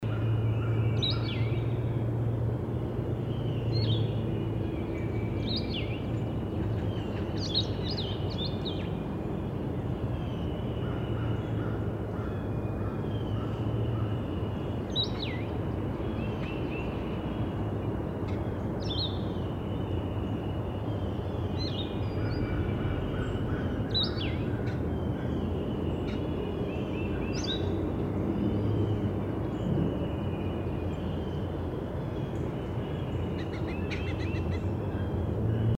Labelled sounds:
Blue-headed Vireo (Vireo solitarius)
- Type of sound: song
- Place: Oxford, Lafayette County, Mississippi, United States
- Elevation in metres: 160
- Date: 2016-03-28 08:00